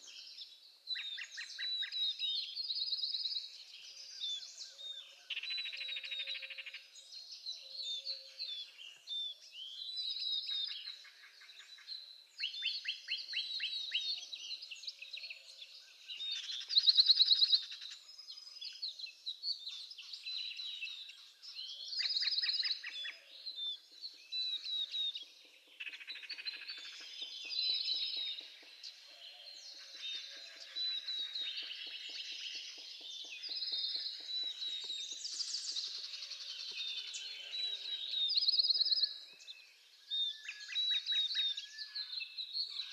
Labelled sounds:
Northern Beardless Tyrannulet (Camptostoma imberbe)
- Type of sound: dawn song